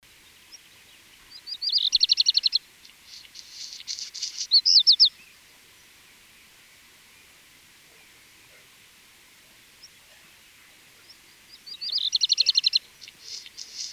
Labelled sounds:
Black Redstart (Phoenicurus ochruros)
- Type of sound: call, song
- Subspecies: gibraltariensis
- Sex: male
- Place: Karkonosze National Park (near Szklarska Poreba), jeleniogórski, Dolnoslaskie, Poland
- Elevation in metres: 1200
- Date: 2013-05-04 08:50